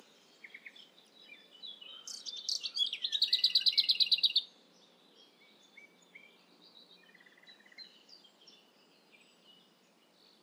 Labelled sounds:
Lesser Whitethroat (Curruca curruca)
- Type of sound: song
- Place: Oder-Spree (near Storkow (Mark)), Brandenburg, Germany
- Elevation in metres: 40
- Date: 2022-05-12 06:40